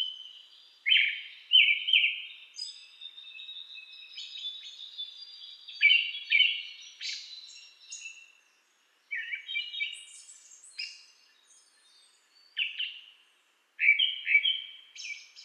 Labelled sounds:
Black Thrush (Turdus infuscatus)
- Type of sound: song